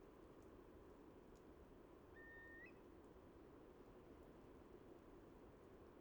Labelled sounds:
Eurasian Curlew (Numenius arquata)
- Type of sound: nocturnal flight call
- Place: Blåvand Fuglestation, Denmark
- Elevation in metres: 10
- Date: 2021-03-24 20:30